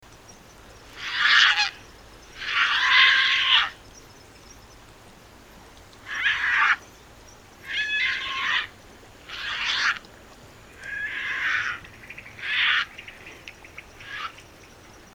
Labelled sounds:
Purple Heron (Ardea purpurea)
- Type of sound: call
- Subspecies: manilensis
- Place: Sokabara, Ishigaki, Okinawa Prefecture, Japan
- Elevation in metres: 50
- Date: 2013-12-07 11:30
- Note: calls from a bird flushing off the edge of the a large reservoir and landing on in a large dead tree